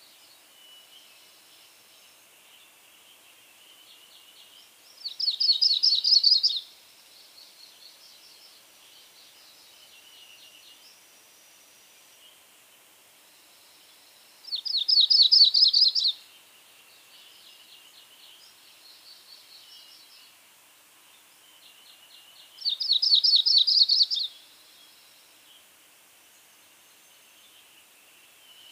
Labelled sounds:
Audubon's Warbler (Setophaga auduboni)
- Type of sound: song